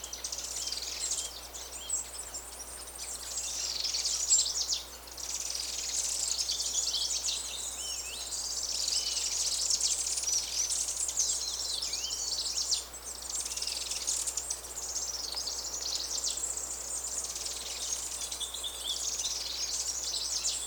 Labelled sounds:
Citrine Warbler (Myiothlypis luteoviridis)
- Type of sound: song